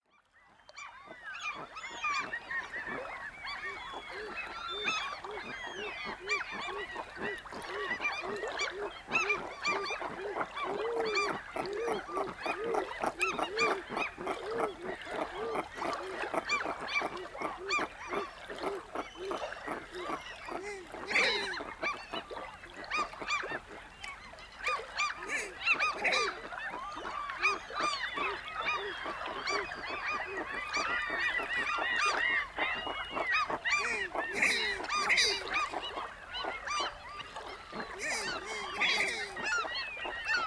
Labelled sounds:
Red-breasted Merganser (Mergus serrator)
- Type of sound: call, song
- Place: Lövöbådan, Västerbottens län, Sweden
- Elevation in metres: 0
- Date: 2020-05-08 06:00